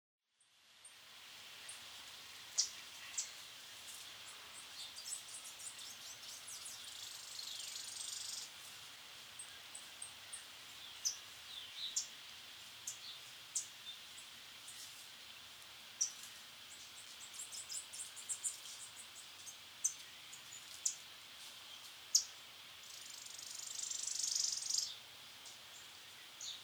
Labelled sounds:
Worm-eating Warbler (Helmitheros vermivorum)
- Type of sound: call, song
- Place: Lori Wilson Park, Cocoa Beach, Brevard County, Florida, United States
- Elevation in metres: 0
- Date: 2014-04-23 08:35